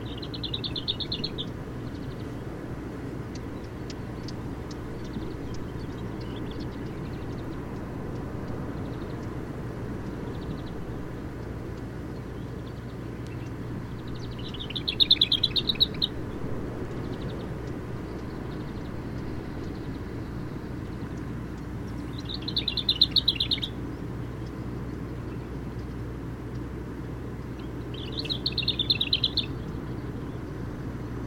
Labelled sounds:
Lesser Whitethroat (Curruca curruca)